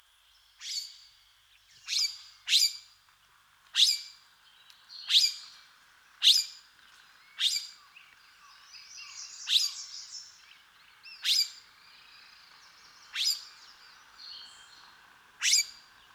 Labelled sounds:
Woodhouse's Scrub Jay (Aphelocoma woodhouseii)
- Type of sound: call
- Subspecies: sumichrasti
- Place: San Juan Bautista Guelache, Oaxaca, Mexico
- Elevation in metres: 2200
- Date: 2022-06-05 08:30